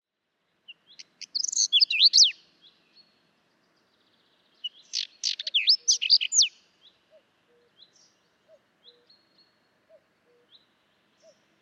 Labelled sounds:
Whinchat (Saxicola rubetra)
- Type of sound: song
- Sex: male
- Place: Degersjön, Umeå Municipality, Västerbottens län, Sweden
- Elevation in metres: 50
- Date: 2023-06-14 07:30